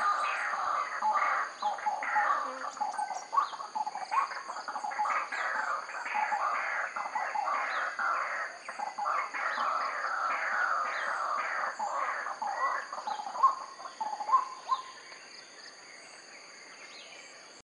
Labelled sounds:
White-breasted Waterhen (Amaurornis phoenicurus)
- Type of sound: call